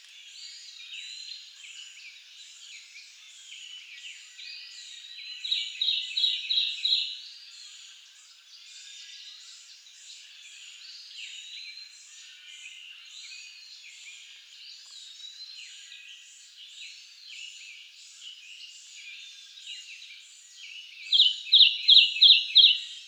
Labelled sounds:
Kentucky Warbler (Geothlypis formosa)
- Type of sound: dawn song